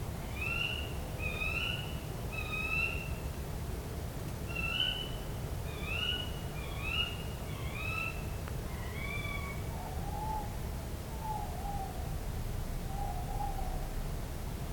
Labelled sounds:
Tawny Owl (Strix aluco)
- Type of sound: call
- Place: Châlons-en-Champagne, Marne, Grand Est, France
- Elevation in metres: 90
- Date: 2018-11-14 00:00